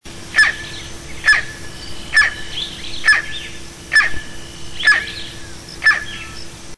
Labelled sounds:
Scarlet-throated Tanager (Compsothraupis loricata)
- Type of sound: call
- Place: Serrita, Serrita, Pernambuco, Brazil
- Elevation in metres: 420
- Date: 2009-04-19 04:30